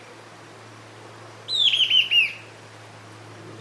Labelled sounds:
Scaled Woodcreeper (Lepidocolaptes squamatus)
- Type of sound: song
- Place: Itabirito, Minas Gerais, Brazil
- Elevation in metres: 850
- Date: 2013-04-25 07:30